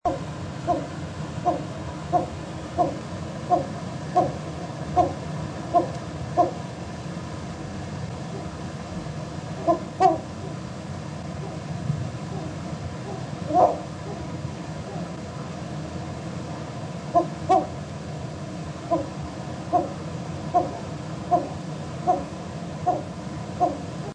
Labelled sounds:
Bulwer's Petrel (Bulweria bulwerii)
- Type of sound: contact calls
- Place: Selvagem Pequena, Ilhas Selvagens, Portugal
- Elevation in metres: 10
- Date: 2005-07-08
- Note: Its contact call resembling a barking dog. Bulwer's nests much closer to the shore than for example the shearwaters